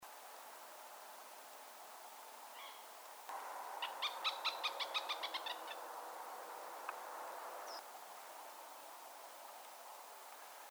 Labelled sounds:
Arabian Woodpecker (Dendrocoptes dorae)
- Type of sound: song
- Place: تنومة, Tanomah, Aseer Province, Saudi Arabia
- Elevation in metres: 2200
- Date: 2021-12-01 07:03